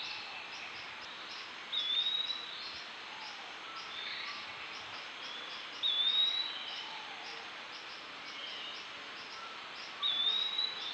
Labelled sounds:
Eastern Wood Pewee (Contopus virens)
- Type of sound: call